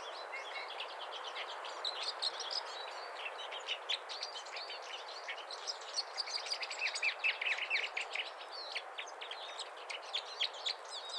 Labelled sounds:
Two-barred Crossbill (Loxia leucoptera)
- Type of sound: song